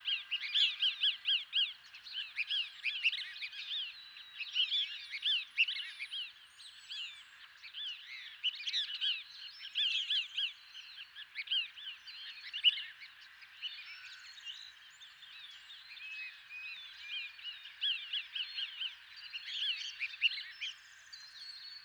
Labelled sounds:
Cassin's Kingbird (Tyrannus vociferans)
- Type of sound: song
- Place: Iztapalapa (near Ciudad de México), Ciudad de México, Mexico
- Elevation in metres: 2200
- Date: 2021-03-23 07:30